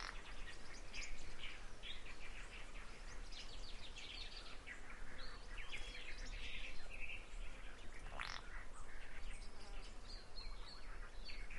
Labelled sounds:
Croaking Ground Dove (Columbina cruziana)
- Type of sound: song